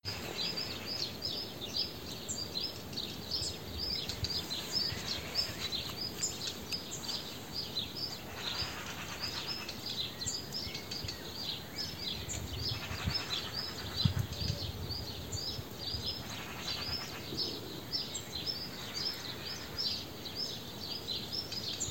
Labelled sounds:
Black Redstart (Phoenicurus ochruros)
- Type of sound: call
- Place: Cuenca Alta del Manzanares (near Soto del Real), Madrid, Comunidad de Madrid, Spain
- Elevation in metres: 950
- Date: 2020-05-24 16:41